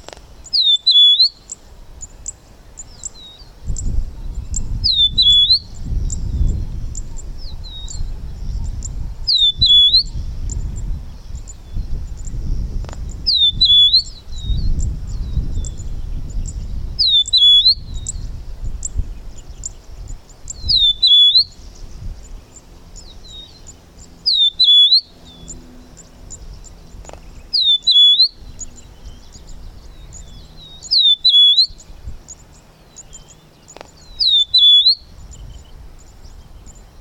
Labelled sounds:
Rufous-naped Lark (Mirafra africana)
- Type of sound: call